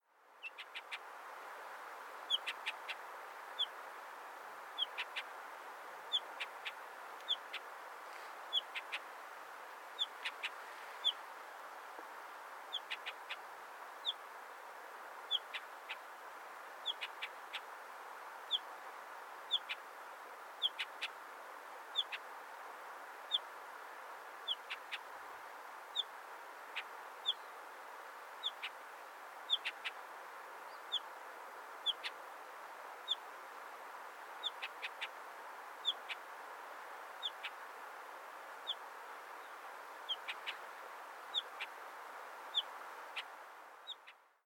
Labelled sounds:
Common Rock Thrush (Monticola saxatilis)
- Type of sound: alarm call
- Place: Talbiun Lodge, Khujirt, Övörkhangai, Mongolia
- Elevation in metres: 1600
- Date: 2019-07-17 06:00
- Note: Agitation calls of male perched at close range with juvenile just out of nest nearby. High pass filter at 1kHz/12db applied to reduce background noise of river